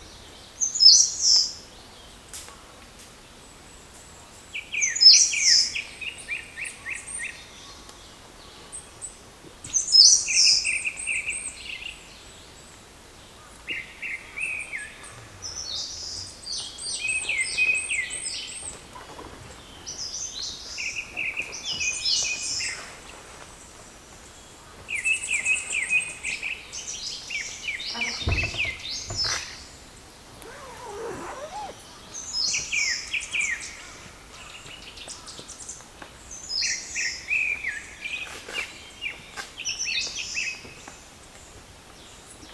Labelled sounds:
Eastern Crowned Warbler (Phylloscopus coronatus)
- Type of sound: call-song